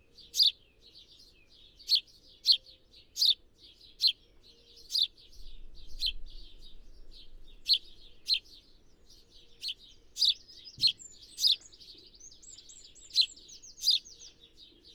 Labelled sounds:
House Sparrow (Passer domesticus)
- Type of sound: call